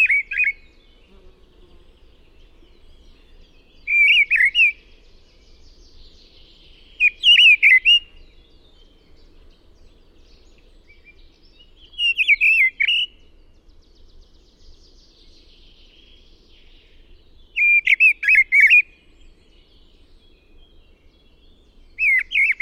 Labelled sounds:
Mistle Thrush (Turdus viscivorus)
- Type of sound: song